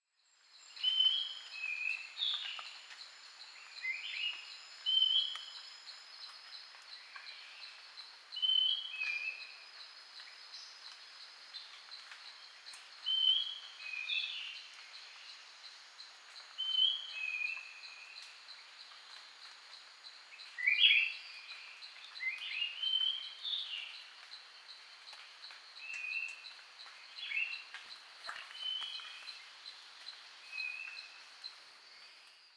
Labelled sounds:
Streaked Wren-Babbler (Gypsophila brevicaudata)
- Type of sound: song
- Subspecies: stevensi
- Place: Na Hin Road 8, Phou Hin Poun NPA, Khammouane, Laos
- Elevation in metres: 240
- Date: 2021-07-12 07:30
- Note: Seems to match quite well with Streaked Wren-Babbler (duet), but not sure if any other species have similar song? In forest in limestone karst landscape